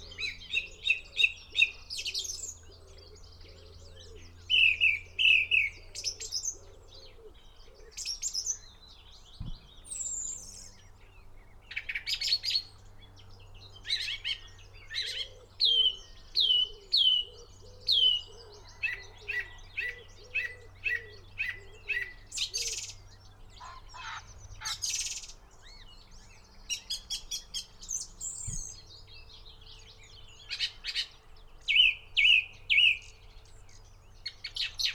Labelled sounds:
Song Thrush (Turdus philomelos)
- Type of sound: song